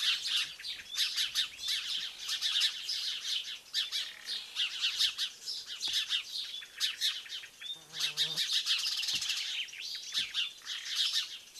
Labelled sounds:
House Sparrow (Passer domesticus)